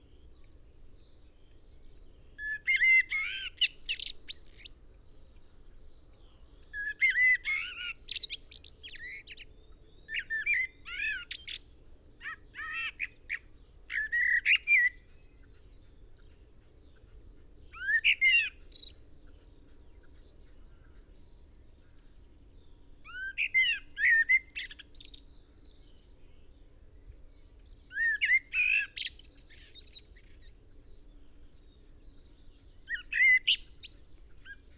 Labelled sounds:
Common Blackbird (Turdus merula)
- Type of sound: song